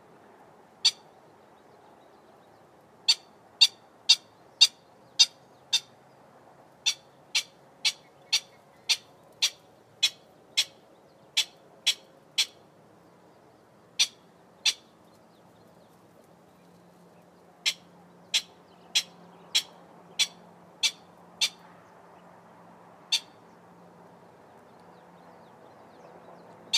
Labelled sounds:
Ridgway's Rail (Rallus obsoletus)
- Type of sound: call